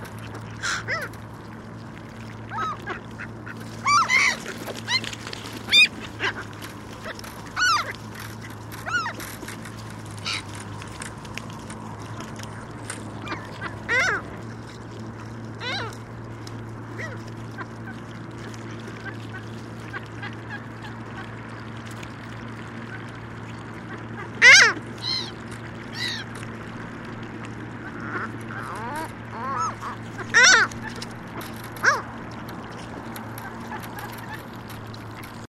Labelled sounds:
Mediterranean Gull (Ichthyaetus melanocephalus)
- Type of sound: call